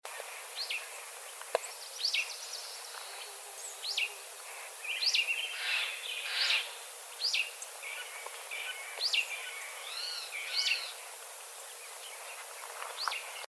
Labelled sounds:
Hutton's Vireo (Vireo huttoni)
- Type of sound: song
- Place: La Cumbre, Cerro San Felipe, Oaxaca, Mexico
- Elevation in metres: 2740
- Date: 2000-03-17 07:30
- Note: Natural song from semi-humid pine-oak forest